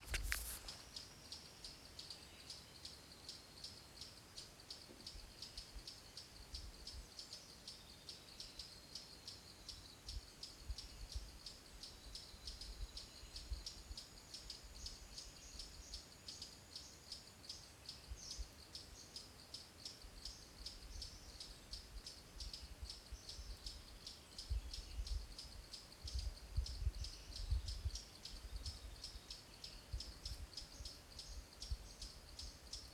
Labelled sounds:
Plain Flowerpecker (Dicaeum minullum)
- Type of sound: call
- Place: Jianfengling, Hainan, China
- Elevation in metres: 550
- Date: 2023-03-15 12:00